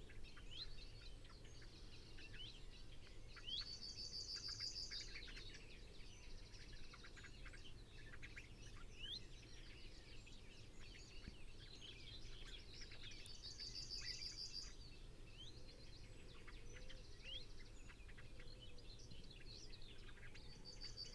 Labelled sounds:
Common Chiffchaff (Phylloscopus collybita)
- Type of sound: song